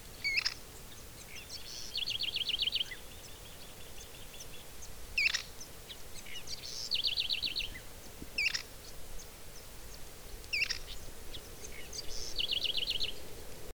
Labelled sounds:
Grey-backed Tachuri (Polystictus superciliaris)